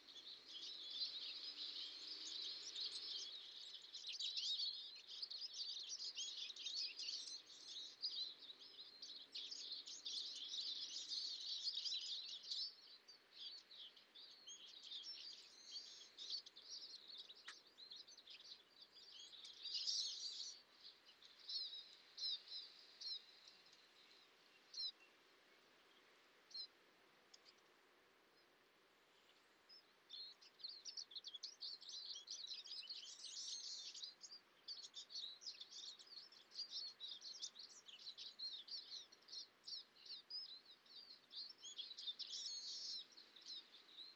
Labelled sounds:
Eurasian Siskin (Spinus spinus)
- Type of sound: song